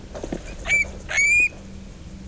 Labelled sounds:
Long-billed Curlew (Numenius americanus)
- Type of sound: alarm call, call, flight call
- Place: Minas Mordor, Sinaloa, Mexico
- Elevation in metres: 50
- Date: 2020-03-14 08:30